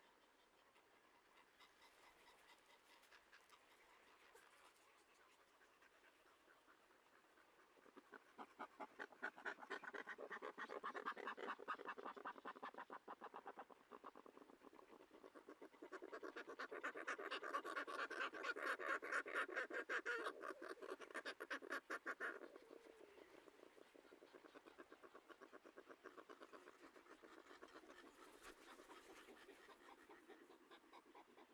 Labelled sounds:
Antarctic Petrel (Thalassoica antarctica)